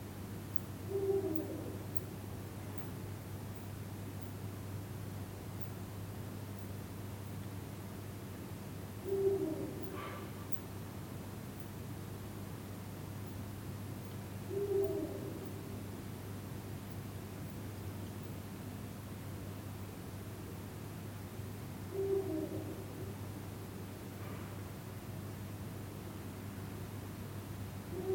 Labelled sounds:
Eurasian Eagle-Owl (Bubo bubo)